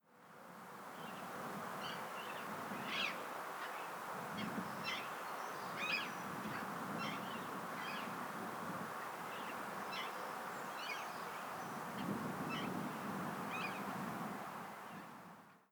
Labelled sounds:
Alexandrine Parakeet (Psittacula eupatria)
- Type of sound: flight call
- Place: Monument A Georges Brugmann (near Jette), Bruxelles, Belgium
- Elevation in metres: 40
- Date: 2020-03-20 05:59
- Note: NFC-recording: Editing amplify +10db. Hi-Pass: 1500 Hz - 6db